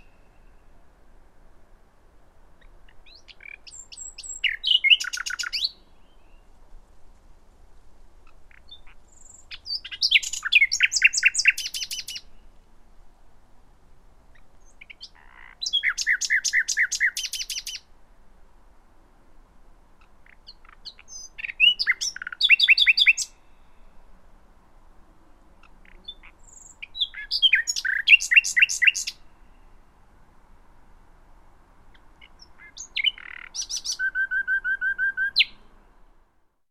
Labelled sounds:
Common Nightingale (Luscinia megarhynchos)
- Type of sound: song